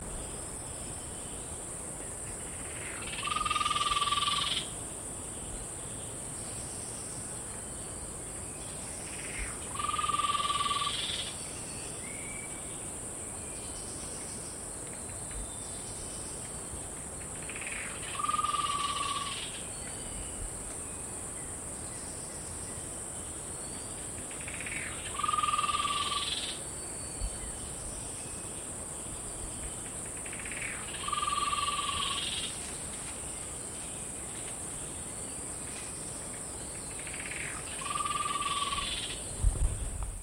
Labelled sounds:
Crescent-chested Babbler (Cyanoderma melanothorax)
- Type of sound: song
- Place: Java; Cibodas, Indonesia
- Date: 1998-04-10